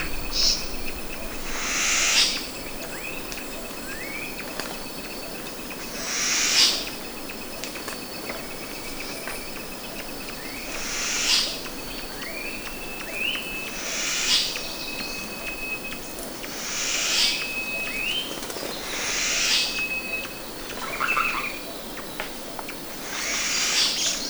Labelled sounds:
Chestnut-bellied Monarch (Monarcha castaneiventris)
- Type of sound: call
- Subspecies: castaneiventris
- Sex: male
- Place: Chupukama Ridge Guadalcanal 1320m, Solomon Islands
- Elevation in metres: 1320
- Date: 2015-09-15 08:08
- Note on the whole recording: Probably same male as XC284109, XC284110 [Thanks to AMNH for allowing me to join their CEPF-funded expedition]